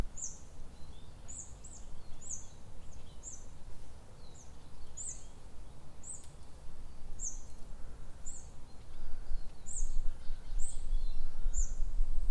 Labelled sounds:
Hawfinch (Coccothraustes coccothraustes)
- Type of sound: call, song
- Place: Weg zum Reinerkogel, Graz, Steiermark, Austria
- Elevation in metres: 440
- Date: 2021-02-13 11:00